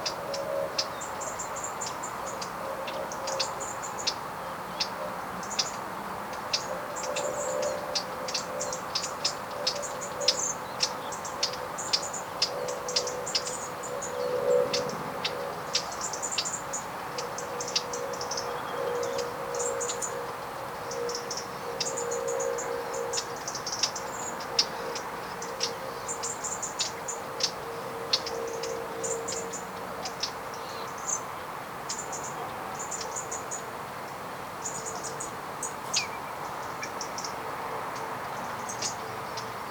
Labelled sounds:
Eurasian Blackcap (Sylvia atricapilla)
- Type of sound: call